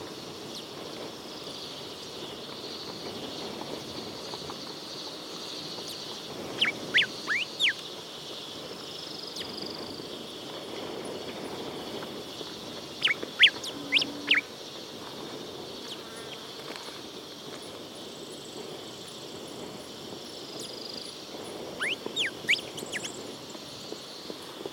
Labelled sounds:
Yellow Cardinal (Gubernatrix cristata)